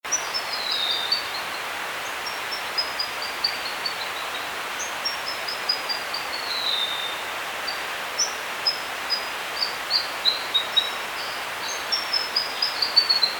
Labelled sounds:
Olive Sunbird (Cyanomitra olivacea)
- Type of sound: song
- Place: Ndundulu, Udzungwa Mts, Iringa Region, Tanzania
- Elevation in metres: 1520
- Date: 1991-07-29 07:00